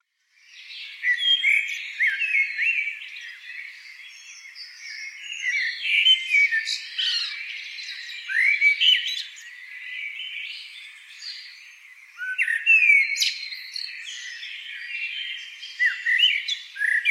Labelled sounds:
Common Blackbird (Turdus merula)
- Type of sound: song
- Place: Dückerpark, Essen-Werden, Nordrhein-Westfalen, Germany
- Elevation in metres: 60
- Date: 2014-05-04 05:12